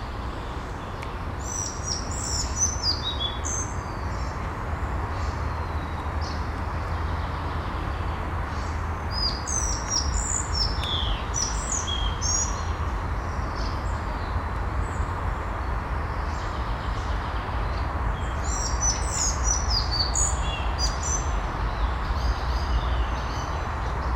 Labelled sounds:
Collared Flycatcher (Ficedula albicollis)
- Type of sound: song